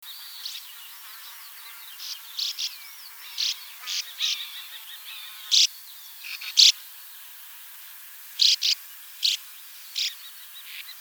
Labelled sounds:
Sand Martin (Riparia riparia)
- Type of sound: flight call, song
- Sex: female, male
- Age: adult
- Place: Kiesgrube Thaining N, Landsberg am Lech, Oberbayern, Bayern, Germany
- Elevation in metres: 700
- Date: 2020-07-12 10:01
- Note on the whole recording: a warm and sunny day in a gravel pit. There since few years exists a new large part, where the quarrying of gravel goes on. In its North-West edge this year first Riparia riaparia is breeding ( and even a pair of Charadrius dubius) , I counted 35 breeding caves. Here and overthe nearby watersurface the birds are always to see and hear. And at this day a lot of insects too